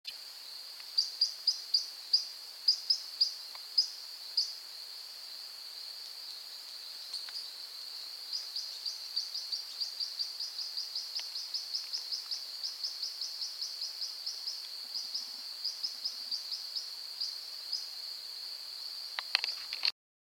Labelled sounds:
Yellow-lored Tody-Flycatcher (Todirostrum poliocephalum)
- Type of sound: song
- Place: Belo Oriente, Minas Gerais, Brazil
- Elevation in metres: 260
- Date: 2014-01-17 10:00